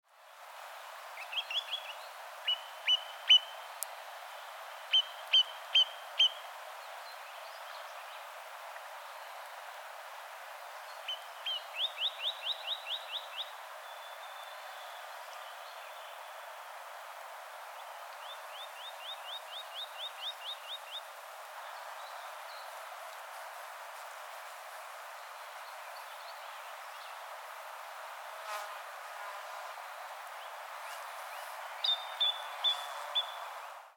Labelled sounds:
Spotted Sandpiper (Actitis macularius)
- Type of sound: call
- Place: Revelstoke, Columbia-Shuswap, British Columbia, Canada
- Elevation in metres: 440
- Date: 2016-06-01 08:30